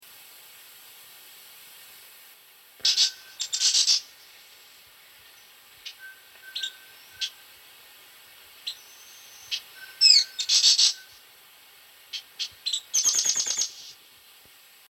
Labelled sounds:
Short-tailed Parrotbill (Neosuthora davidiana)
- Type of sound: song
- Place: Tam Dao, Vietnam